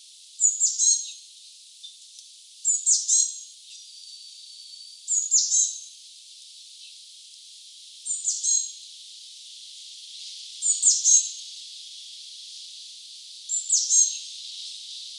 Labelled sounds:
Eurasian Blue Tit (Cyanistes caeruleus)
- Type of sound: call